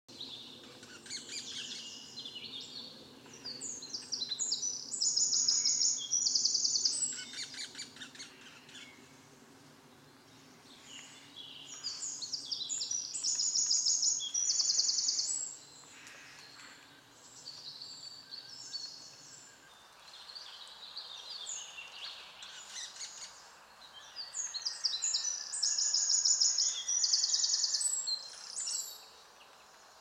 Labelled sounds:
Lesser Spotted Woodpecker (Dryobates minor)
- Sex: female
- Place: East Blean Woods, Kent, England, United Kingdom
- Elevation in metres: 50
- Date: 2016-03-12 10:00
- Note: High pass filter 1000 Hz to reduce background traffic noise. Oak woodland. Roland R-26 recorder with wildtronics mono parabolic dish